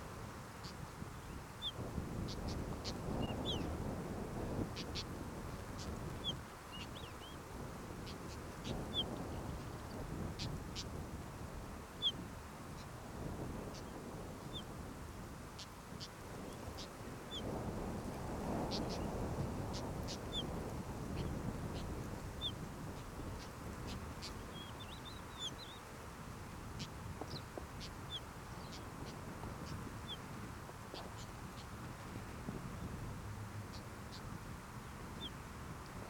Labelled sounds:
Western Black-eared Wheatear (Oenanthe hispanica)